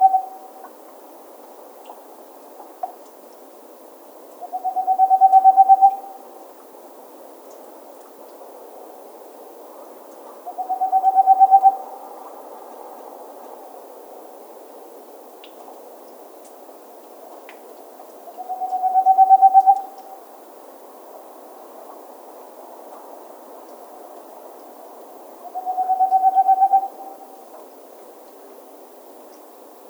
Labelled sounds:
Boreal Owl (Aegolius funereus)
- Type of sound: song